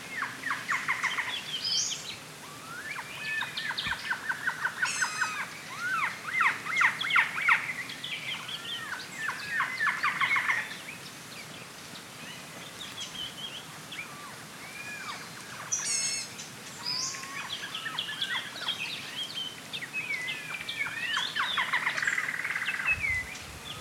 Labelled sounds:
Citreoline Trogon (Trogon citreolus)
- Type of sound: song